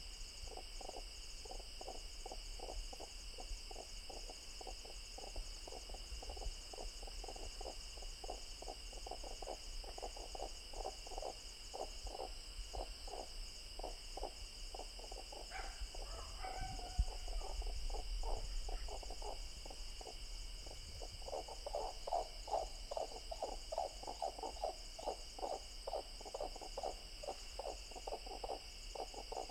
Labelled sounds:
Rote Boobook (Ninox rotiensis)
- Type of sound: song